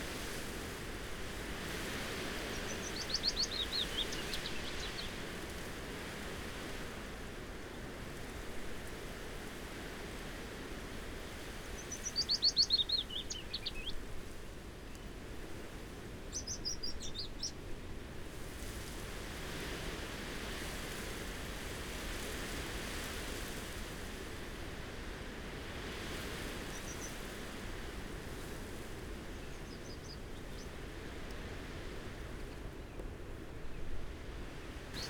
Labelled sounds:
Willow Warbler (Phylloscopus trochilus)
- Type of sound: song
- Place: Ryedale District (near West Heslerton), North Yorkshire, England, United Kingdom
- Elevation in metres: 140
- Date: 2017-05-03 07:57